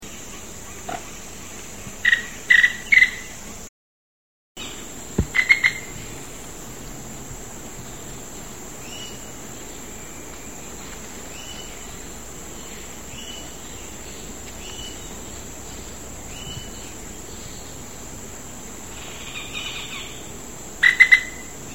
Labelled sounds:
Flammulated Bamboo Tyrant (Hemitriccus flammulatus)
- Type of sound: call
- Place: Behind the aserraderos, Riberalta, Beni, Bolivia
- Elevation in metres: 135
- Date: 1995-06-14 10:00
- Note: Consists of two parts